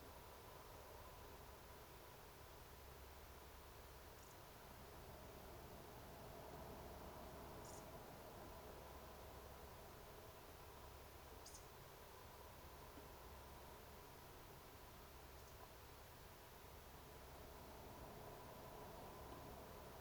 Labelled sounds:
Eurasian Woodcock (Scolopax rusticola)
- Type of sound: nocturnal flight call
- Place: Camping Roosdunen (near Ballum), Ameland, Friesland, Netherlands
- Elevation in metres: 0
- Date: 2022-03-25 00:30
- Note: Hi birders, Need some help to identify these calls. Probably a (song)bird in the bunting family?? Thank you for listening/helping! Kind regards, Gosse